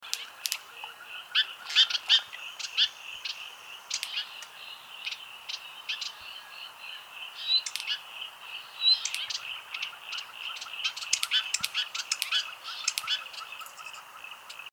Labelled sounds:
Pygmy Batis (Batis perkeo)
- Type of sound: call, song
- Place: Melka Ghuba, Oromia, Ethiopia
- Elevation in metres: 750
- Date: 2015-12-20